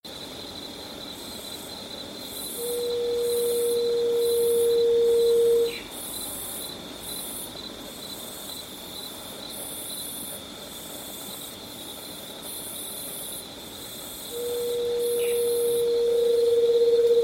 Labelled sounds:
Buff-spotted Flufftail (Sarothrura elegans)
- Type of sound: call
- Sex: male
- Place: Grahamstown, Western District, Eastern Cape, South Africa
- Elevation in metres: 550
- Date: 2016-10-31 21:00
- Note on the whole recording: Advertising call of male bird given from an elevated perch